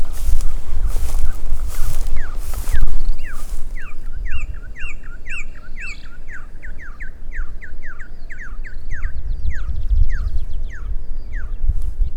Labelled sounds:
Venezuelan Troupial (Icterus icterus)
- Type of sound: duet, song
- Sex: female, male
- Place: Cabo Rojo National Wildlife Refuge, Cabo Rojo, Puerto Rico
- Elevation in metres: 20
- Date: 2013-05-31 06:45